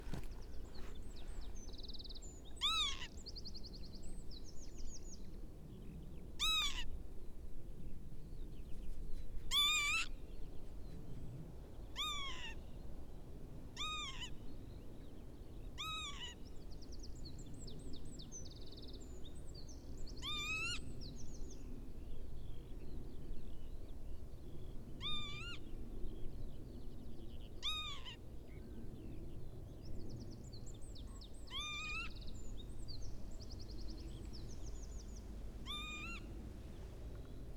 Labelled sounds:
Northern Lapwing (Vanellus vanellus)
- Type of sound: call
- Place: Ryedale District (near West Heslerton), North Yorkshire, England, United Kingdom
- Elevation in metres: 160
- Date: 2016-07-13 06:37